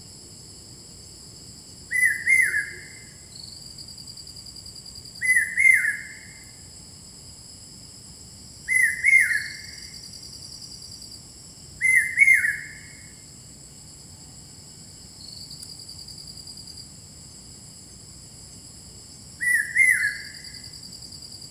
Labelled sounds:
Common Hawk-Cuckoo (Hierococcyx varius)
- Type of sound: call